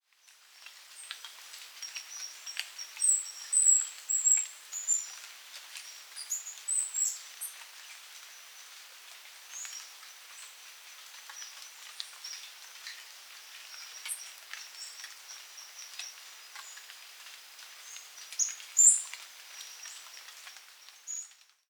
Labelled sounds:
Brown Inca (Coeligena wilsoni)
- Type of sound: song
- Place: Reserva Natural río Ñambí, Vereda el Barro, Altaquer, Barbacoas, Nariño., Colombia
- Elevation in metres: 1400
- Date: 2014-01-30 08:50